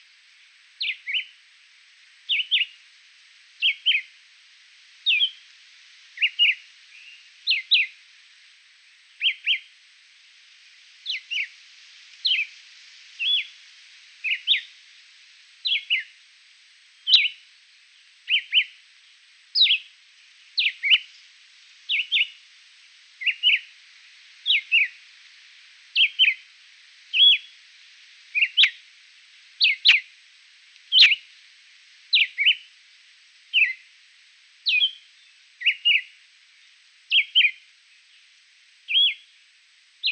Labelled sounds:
Yucatan Vireo (Vireo magister)
- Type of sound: song
- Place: San Miguel, Cozumel, Quintana Roo, Mexico
- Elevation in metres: 10
- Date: 2016-08-11 16:00